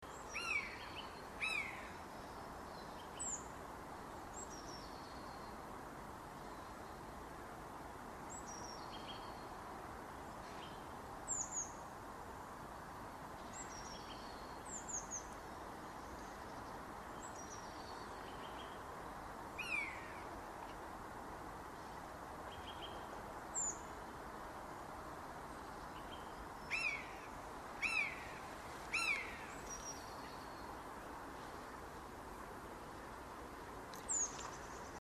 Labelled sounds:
Common Buzzard (Buteo buteo)
- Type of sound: flight call
- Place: Königstuhl Heidelberg, Germany
- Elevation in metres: 550
- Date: 2019-02-20 10:02